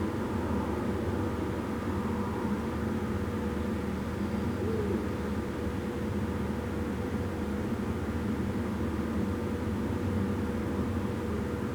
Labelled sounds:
Eurasian Eagle-Owl (Bubo bubo)
- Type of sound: song